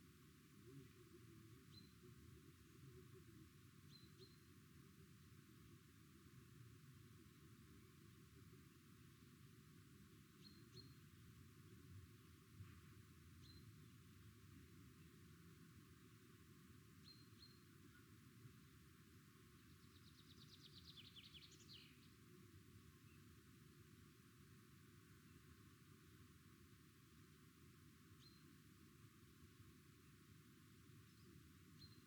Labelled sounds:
Common Chaffinch (Fringilla coelebs)